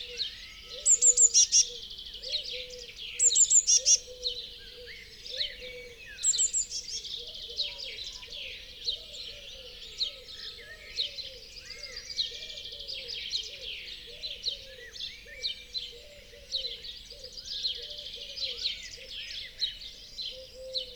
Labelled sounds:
Eurasian Blue Tit (Cyanistes caeruleus)
- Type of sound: song